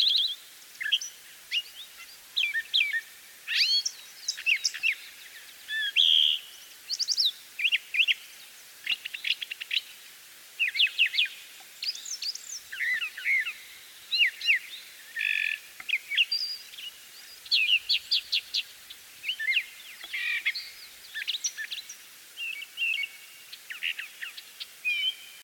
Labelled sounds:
Brown Thrasher (Toxostoma rufum)
- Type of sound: song